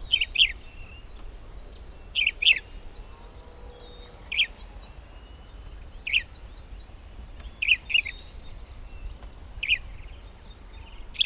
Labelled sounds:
Eastern Clapper Lark (Mirafra fasciolata)
- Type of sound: call